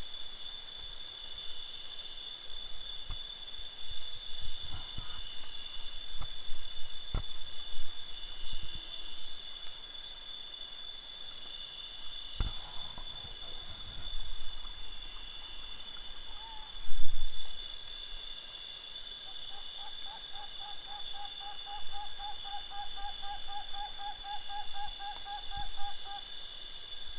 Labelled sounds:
Rufescent Screech Owl (Megascops ingens)
- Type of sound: song